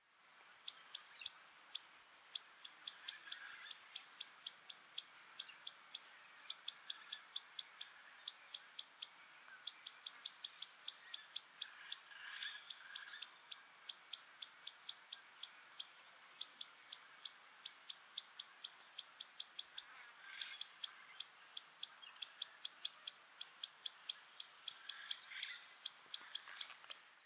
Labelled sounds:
Zitting Cisticola (Cisticola juncidis)
- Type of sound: call
- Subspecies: uropygialis
- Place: Station de recherche de SOTUBA, Bamako, Mali
- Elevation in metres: 320
- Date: 2019-06-16 17:45